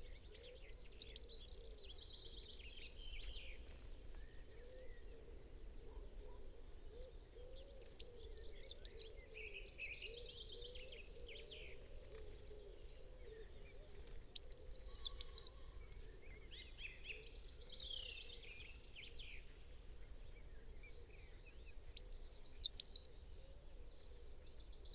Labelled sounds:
Eurasian Wren (Troglodytes troglodytes)